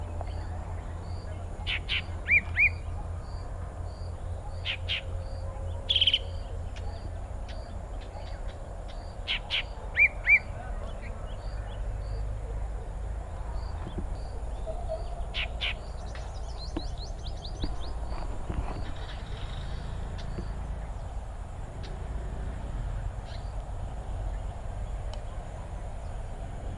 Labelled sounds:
Jerdon's Leafbird (Chloropsis jerdoni)
- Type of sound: call
- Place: Coimbatore, Coimbatore, Tamil Nadu, India
- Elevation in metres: 550
- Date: 2018-02-20 17:00